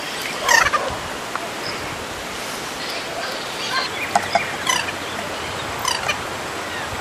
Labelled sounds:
Crimson-crested Woodpecker (Campephilus melanoleucos)
- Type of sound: alarm call
- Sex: female
- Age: adult
- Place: Reserva do Setor Sítio de Recreio Caraíbas-Goiânia, Goiás, Brazil
- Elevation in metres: 750
- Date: 2020-09-03 16:48